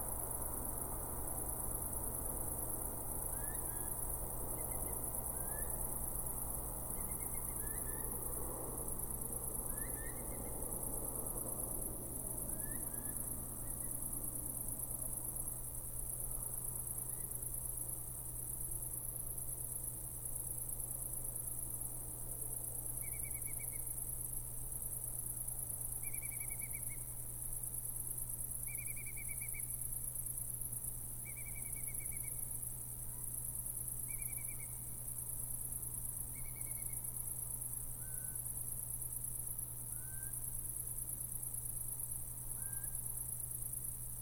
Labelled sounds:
Eurasian Whimbrel (Numenius phaeopus)
- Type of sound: nocturnal flight call
- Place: Presly, Cher, Centre-Val de Loire, France
- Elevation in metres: 200
- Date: 2021-08-14 00:27
- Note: Hello, I think there are 2 Numenius phaeopus : is that right ? Thanks